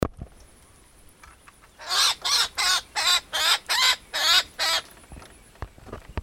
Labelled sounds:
Sakalava Rail (Zapornia olivieri)
- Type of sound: call
- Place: Mitsinjo, Mahajanga, Madagascar
- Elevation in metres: 10
- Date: 2014-11-15 15:00